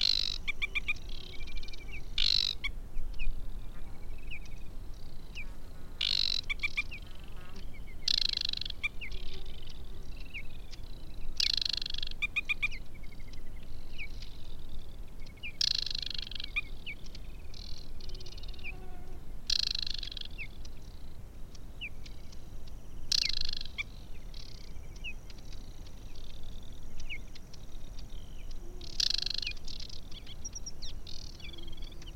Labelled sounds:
Aquatic Warbler (Acrocephalus paludicola)
- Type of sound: song